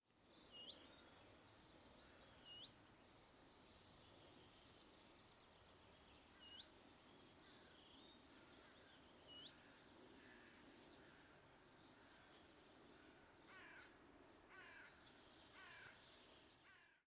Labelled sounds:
Willow Warbler (Phylloscopus trochilus)
- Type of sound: alarm call
- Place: Viikki-Vanhankaupunginlahti, Helsinki, Uusimaa, Finland
- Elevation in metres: 0
- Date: 2019-06-16 07:20